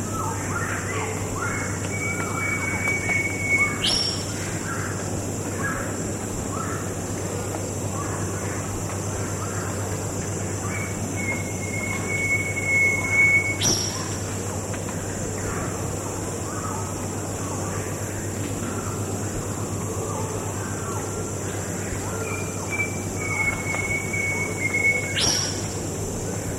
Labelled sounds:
Blue Jewel-babbler (Ptilorrhoa caerulescens)
- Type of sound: song